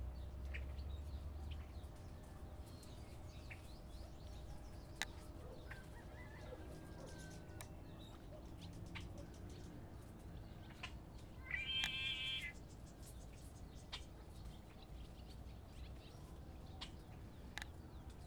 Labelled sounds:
Red-winged Blackbird (Agelaius phoeniceus)
- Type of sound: song